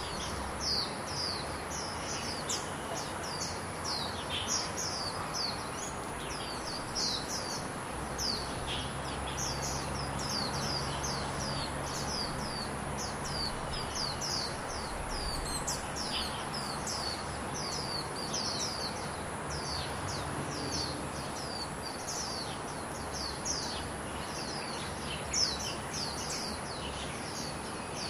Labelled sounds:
Swinhoe's White-eye (Zosterops simplex)
- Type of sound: call